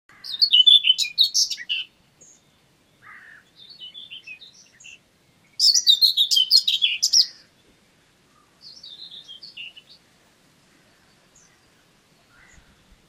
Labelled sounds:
Common Whitethroat (Curruca communis)
- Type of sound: song
- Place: Oder-Spree (near Storkow (Mark)), Brandenburg, Germany
- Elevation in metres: 40
- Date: 2015-05-23 05:15